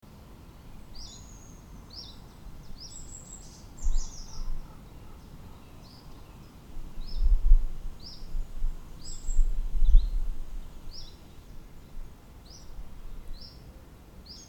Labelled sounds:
Common Chiffchaff (Phylloscopus collybita)
- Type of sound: 'sweeoo' call, call
- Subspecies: collybita
- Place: Malvern Hills District, Worcestershire, England, United Kingdom
- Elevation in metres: 200
- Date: 2017-04-17 11:00
- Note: Pair both giving the 'sweeoo' call